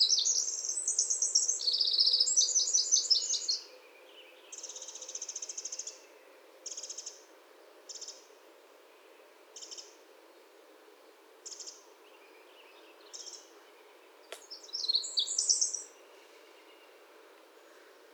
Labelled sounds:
Pacific Wren (Troglodytes pacificus)
- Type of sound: song